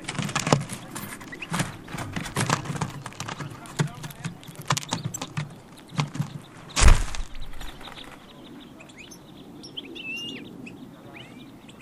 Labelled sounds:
European Goldfinch (Carduelis carduelis)